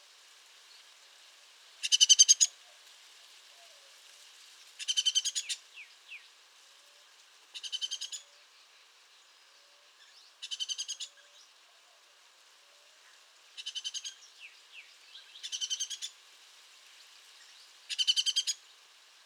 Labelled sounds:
Bullock's Oriole (Icterus bullockii)
- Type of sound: begging call